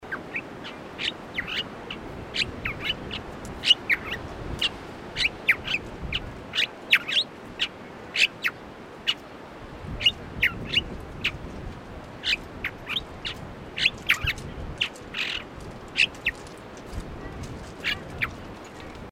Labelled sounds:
Espanola Mockingbird (Mimus macdonaldi)
- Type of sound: song
- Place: Espanola, Galapagos, Ecuador
- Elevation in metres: 25
- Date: 2008-07-27 16:35